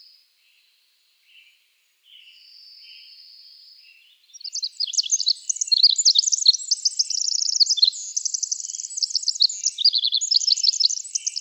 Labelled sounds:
Pacific Wren (Troglodytes pacificus)
- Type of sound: song